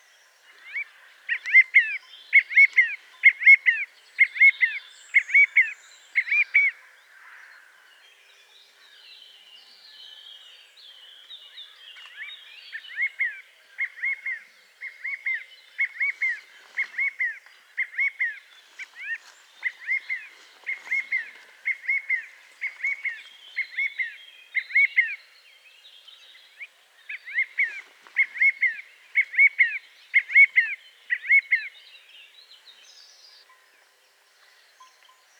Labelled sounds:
California Quail (Callipepla californica)
- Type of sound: song
- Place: Aghione, Haute-Corse, Corse, France
- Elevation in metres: 70
- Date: 2019-04-07 06:30